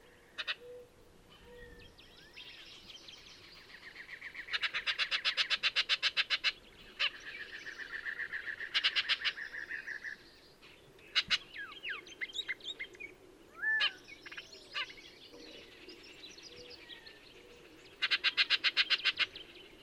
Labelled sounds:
Bullock's Oriole (Icterus bullockii)